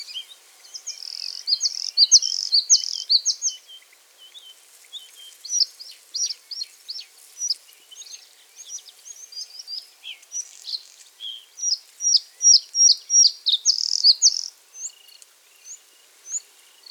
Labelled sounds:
Bluethroat (Luscinia svecica)
- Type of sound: song
- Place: Faye-sur-Ardin, Deux-Sèvres, Nouvelle-Aquitaine, France
- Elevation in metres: 60
- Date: 2019-05-04 20:30